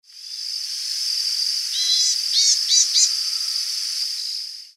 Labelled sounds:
Masked Gnatcatcher (Polioptila dumicola)
- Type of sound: song
- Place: Acambuco, Tartagal, Salta, Argentina
- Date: 2005-03-28